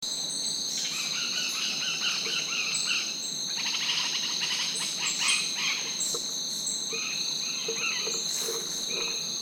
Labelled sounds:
Golden-tailed Parrotlet (Touit surdus)
- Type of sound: call
- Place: Belmonte, Bahia, Brazil
- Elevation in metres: 20
- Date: 2015-04-08 07:00
- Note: FCF01428 - Fonoteca Casa da Floresta